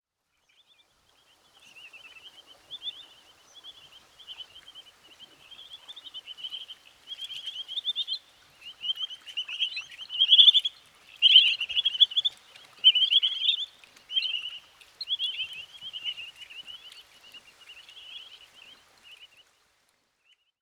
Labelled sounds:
Terek Sandpiper (Xenus cinereus)
- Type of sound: call, flight call
- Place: Jiuduansha Wetland National Nature Reserve, Shanghai, China
- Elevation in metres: 0
- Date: 2023-09-08 16:37